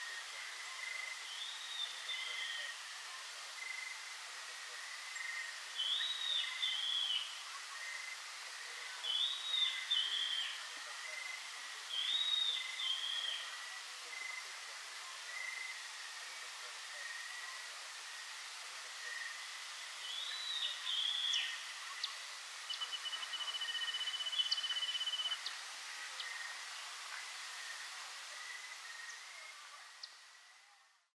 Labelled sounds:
Montane Nightjar (Caprimulgus poliocephalus)
- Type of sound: song